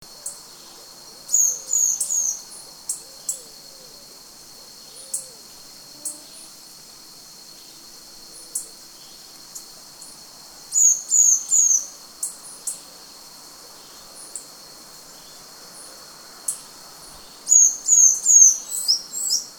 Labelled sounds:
Chestnut-headed Tanager (Thlypopsis pyrrhocoma)
- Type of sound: call, song
- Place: Monte Alegre, Telêmaco Borba, Paraná, Brazil
- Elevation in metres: 850
- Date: 2017-12-06 07:00
- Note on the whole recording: FCF2355 - Fonoteca Casa da Floresta